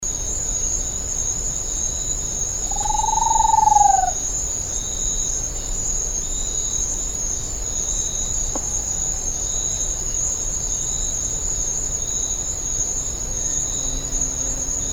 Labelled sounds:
Choco Screech Owl (Megascops centralis)
- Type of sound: song
- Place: Pichincha: Río Guaycuyacu, Ecuador
- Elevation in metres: 500
- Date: 2016-11-06 18:10
- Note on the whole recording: Orchard. Another singing bird heard faintly. Same as in XC342225